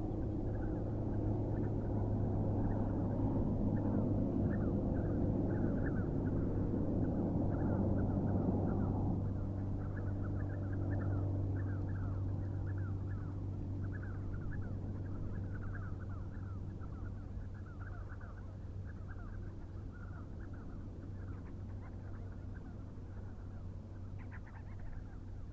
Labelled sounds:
Spotted Sandgrouse (Pterocles senegallus)
- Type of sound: call